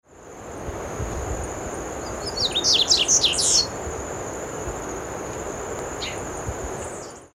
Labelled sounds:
Double-collared Seedeater (Sporophila caerulescens)
- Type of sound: song
- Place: Jujuy: 1 km N PN Calilegua: Bananal, Argentina
- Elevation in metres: 600
- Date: 2000-02-20 15:30
- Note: Tape ref. A 24-26